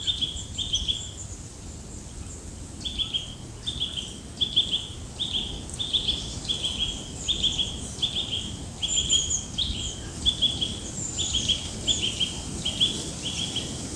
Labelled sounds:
Eurasian Nuthatch (Sitta europaea)
- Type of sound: call
- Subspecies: europaea
- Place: Sfântu Gheorghe, Sfantu Gheorghe, Covasna County, Romania
- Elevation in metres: 600
- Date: 2023-03-05 11:12